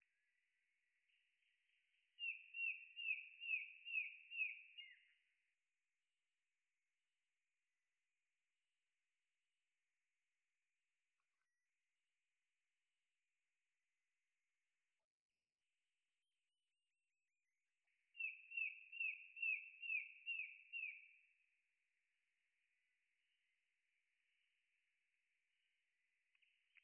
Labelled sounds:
Black-headed Antbird (Percnostola rufifrons)
- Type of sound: song
- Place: Embranchement piste Crique Naï, French Guiana
- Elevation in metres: 80
- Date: 2023-04-25 08:00